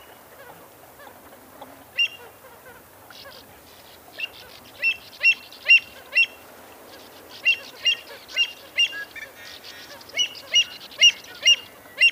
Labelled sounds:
American Avocet (Recurvirostra americana)
- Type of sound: call